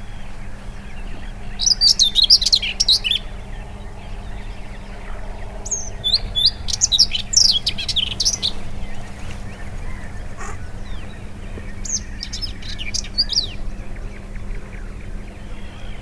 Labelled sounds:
Common Whitethroat (Curruca communis)
- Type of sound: song